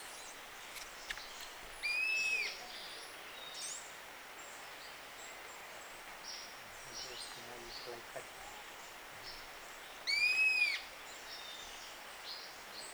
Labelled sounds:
Rusty-margined Flycatcher (Myiozetetes cayanensis)
- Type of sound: song